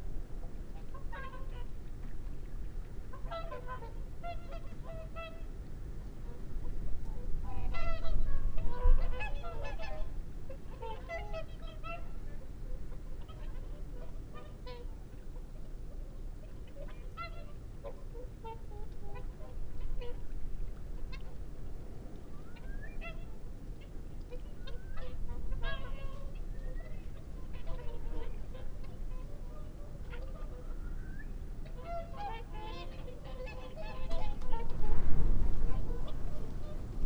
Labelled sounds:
Whooper Swan (Cygnus cygnus)